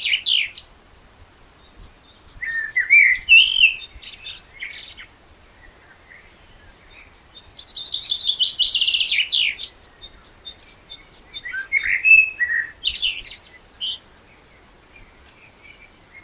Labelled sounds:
Common Blackbird (Turdus merula)
- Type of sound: song